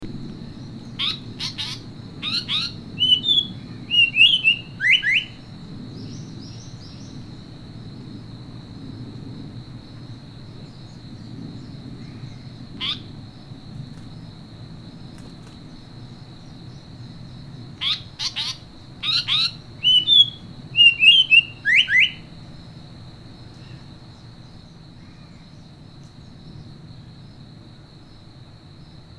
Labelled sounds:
Japanese Paradise Flycatcher (Terpsiphone atrocaudata)
- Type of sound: song
- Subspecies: illex
- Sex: male
- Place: Yuwandake area, Amami Island, Japan
- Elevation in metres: 550
- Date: 2013-06-16 10:04
- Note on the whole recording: Same male as XC155992